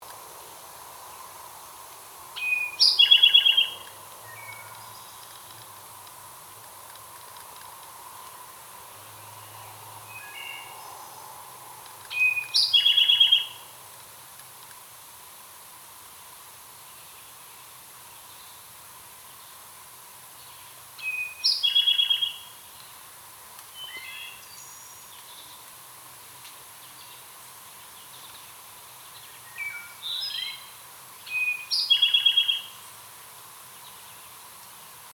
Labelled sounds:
Eastern Towhee (Pipilo erythrophthalmus)
- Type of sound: song
- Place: Tama (near Burlington), Des Moines, Iowa, United States
- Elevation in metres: 220
- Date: 2020-07-24 17:30